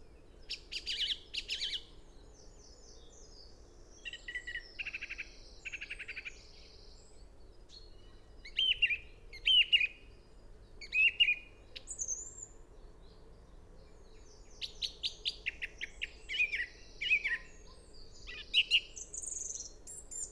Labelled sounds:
Song Thrush (Turdus philomelos)
- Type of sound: song